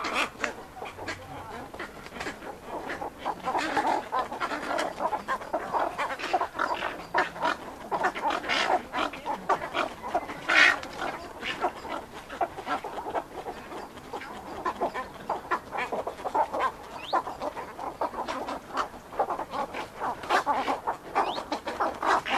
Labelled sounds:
Western Cattle Egret (Bubulcus ibis)
- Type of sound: call